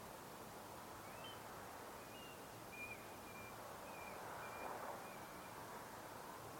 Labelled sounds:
Eurasian Stone-curlew (Burhinus oedicnemus)
- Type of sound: nocturnal flight call
- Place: Bidasoaldea (near Hondarribia), Gipuzkoa, Euskadi, Spain
- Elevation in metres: 10
- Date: 2021-04-09 02:30